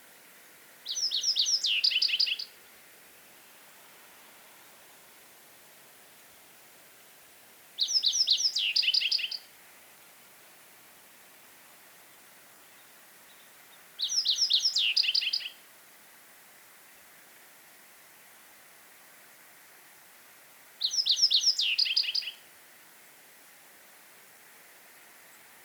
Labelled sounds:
Yellow-eyed Junco (Junco phaeonotus)